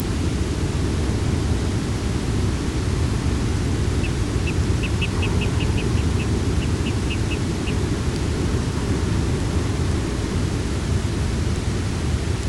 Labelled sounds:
Water Rail (Rallus aquaticus)
- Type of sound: nocturnal flight call
- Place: Tory Island, County Donegal, County Donegal, Ireland
- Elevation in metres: 10
- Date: 2021-08-10 03:00